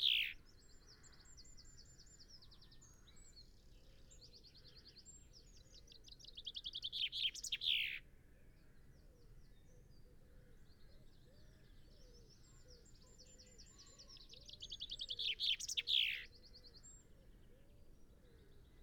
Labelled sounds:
Common Chaffinch (Fringilla coelebs)